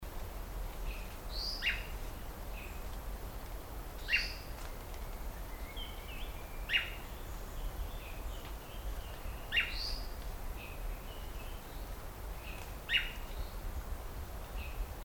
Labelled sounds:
Blue Manakin (Chiroxiphia caudata)
- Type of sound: call
- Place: Parque Nacional Itatiaia (Hotel Simon), Rio de Janeiro, Brazil
- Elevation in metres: 1080
- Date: 2004-02-25